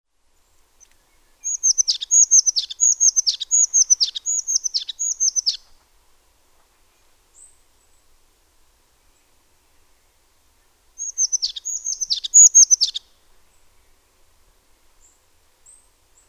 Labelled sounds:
European Crested Tit (Lophophanes cristatus)
- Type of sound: song
- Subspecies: cristatus
- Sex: male
- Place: Leoncin, Poland
- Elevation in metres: 90
- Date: 2015-03-28 16:40